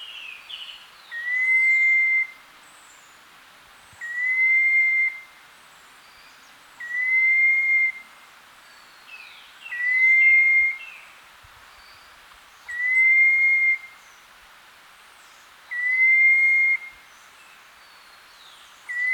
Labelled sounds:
Bicolored Antpitta (Grallaria rufocinerea)
- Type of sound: call